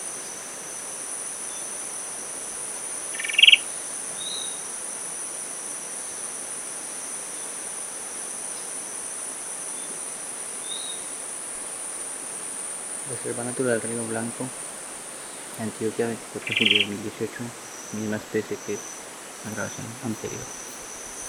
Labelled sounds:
Bay Wren (Cantorchilus nigricapillus)
- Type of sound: call